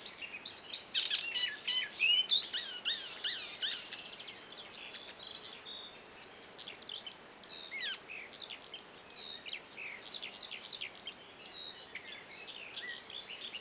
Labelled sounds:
Icterine Warbler (Hippolais icterina)
- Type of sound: song